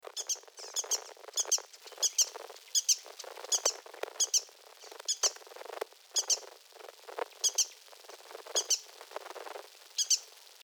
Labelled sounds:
Rock-loving Cisticola (Cisticola emini)
- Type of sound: alarm call
- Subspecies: emini
- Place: Oloololo Escarpment, West Maasai Mara, Kenya
- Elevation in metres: 1800
- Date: 2018-11-19 07:30
- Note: Some mic static